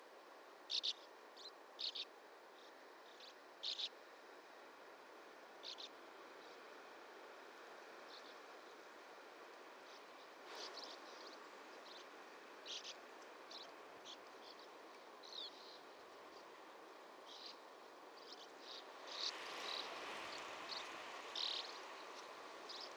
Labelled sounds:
Sand Martin (Riparia riparia)
- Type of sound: alarm call, call, flight call, various calls
- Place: Koigi, Saaremaa Parish, Saare maakond, Estonia
- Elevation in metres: 10
- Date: 2020-07-10 14:00